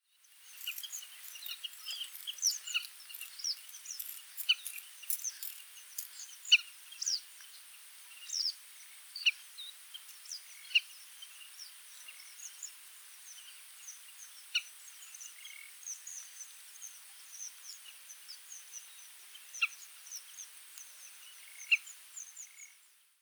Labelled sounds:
Oriental Pratincole (Glareola maldivarum)
- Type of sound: flight call
- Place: Nong Khamsen (paddies north), Vientiane Prefecture, Laos
- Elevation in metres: 170
- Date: 2023-10-21 07:30